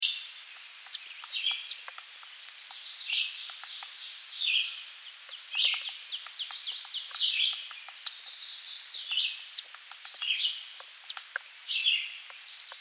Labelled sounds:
American Redstart (Setophaga ruticilla)
- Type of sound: call
- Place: Bear Head Lake State Park, St. Louis, Minnesota, United States
- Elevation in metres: 450
- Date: 2012-05-20 07:00
- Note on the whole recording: calls from a female-plumaged bird in understory vegetation along the edge of the road. Approximately 1m off the ground, 3m from my microphone